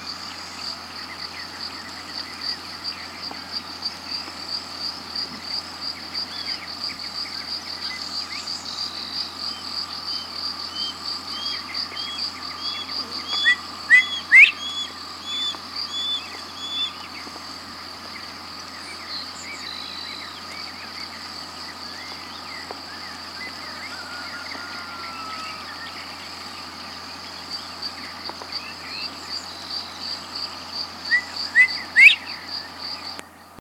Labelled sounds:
Crested Bobwhite (Colinus cristatus)
- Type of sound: song